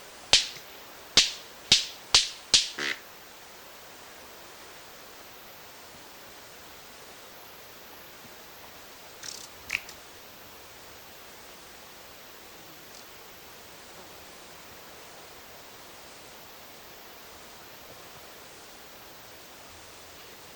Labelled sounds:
White-collared Manakin (Manacus candei)
- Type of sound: song